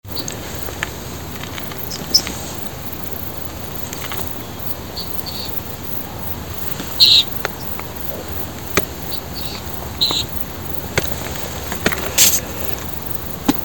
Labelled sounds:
Corn Bunting (Emberiza calandra)
- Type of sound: call
- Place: Cuenca Alta del Manzanares (near Soto del Real), Madrid, Comunidad de Madrid, Spain
- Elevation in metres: 1100
- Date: 2020-06-27 9:36
- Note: Grabado es praderío con poco arbusto